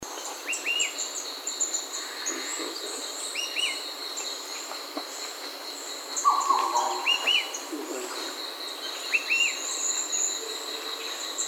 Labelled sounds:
Red-tailed Vanga (Calicalicus madagascariensis)
- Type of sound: song
- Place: Mantadia trail, Mantadia NP, Toamasina Prov., Madagascar
- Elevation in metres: 1000
- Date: 2008-11-30 09:30
- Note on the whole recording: Natural song (duet?): the 'whee-weeo' and quiet chatters